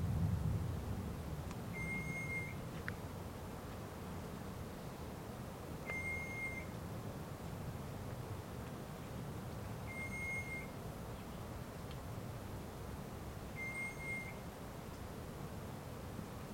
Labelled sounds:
Bicolored Antpitta (Grallaria rufocinerea)